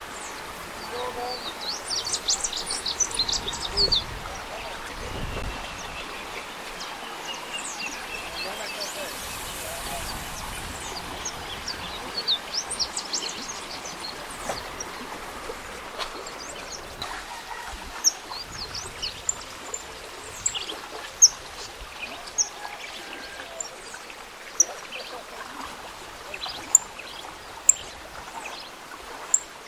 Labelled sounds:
Chestnut-throated Seedeater (Sporophila telasco)
- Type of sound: song
- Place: Bosque de Pomac, Lambayeque, Peru
- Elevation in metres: 80
- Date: 2014-05-13 11:00